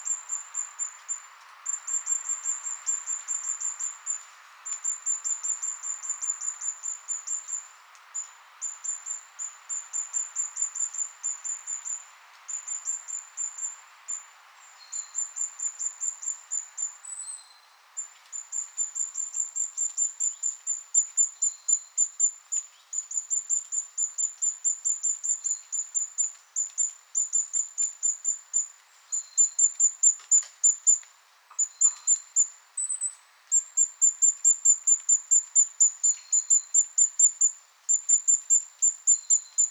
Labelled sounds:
Common Firecrest (Regulus ignicapilla)
- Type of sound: call